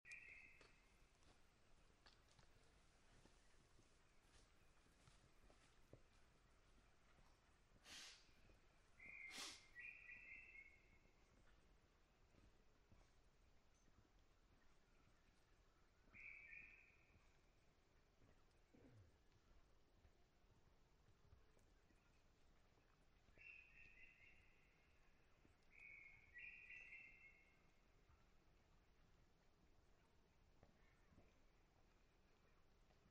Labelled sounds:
Brown Tinamou (Crypturellus obsoletus)
- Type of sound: song
- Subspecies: punensis
- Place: Refugio Los Volcanes, Santa Cruz, Bolivia
- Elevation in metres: 1100
- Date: 2016-09-05 16:30
- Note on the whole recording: Natural song from a bird subsequently lured into view using playback